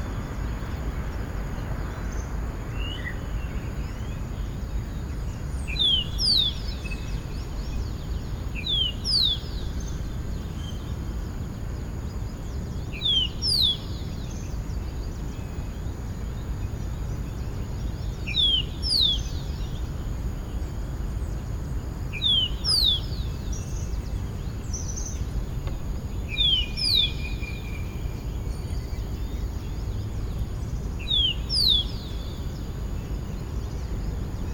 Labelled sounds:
Rufous-collared Sparrow (Zonotrichia capensis)
- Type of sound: song